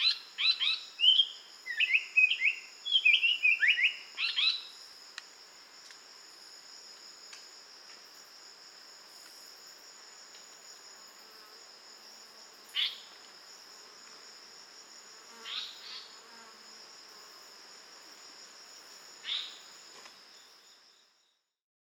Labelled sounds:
Japanese Paradise Flycatcher (Terpsiphone atrocaudata)
- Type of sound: call and song